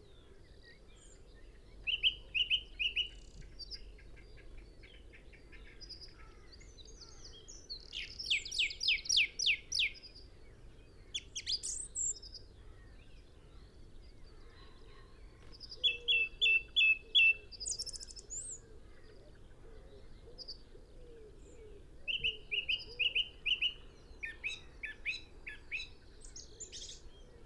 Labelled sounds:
Song Thrush (Turdus philomelos)
- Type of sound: song